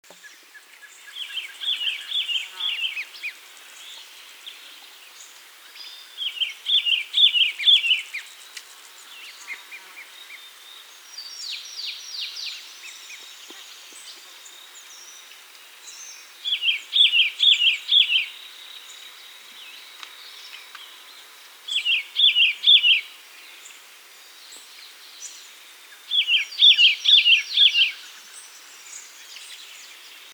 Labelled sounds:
Grey-eyed Greenlet (Hylophilus amaurocephalus)
- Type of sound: song
- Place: Palmeiras, Chapada Diamantina, Bahia., Brazil
- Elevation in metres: 750
- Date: 2001-11-21 06:35